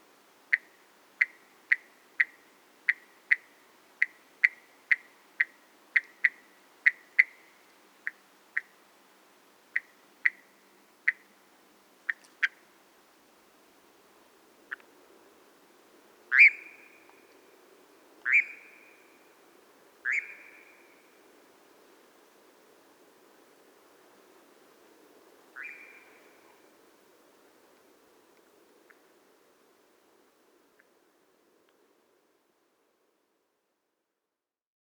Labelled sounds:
European Nightjar (Caprimulgus europaeus)